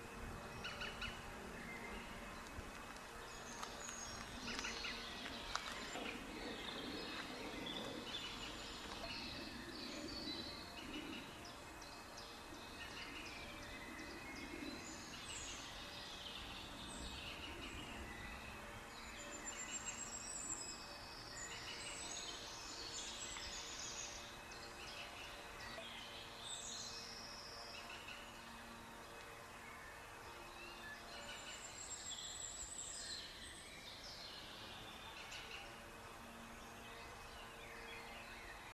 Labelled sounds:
Middle Spotted Woodpecker (Dendrocoptes medius)
- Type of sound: flight call
- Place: Königstuhl Heidelberg, Germany
- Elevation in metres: 560
- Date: 2018-05-11 08:00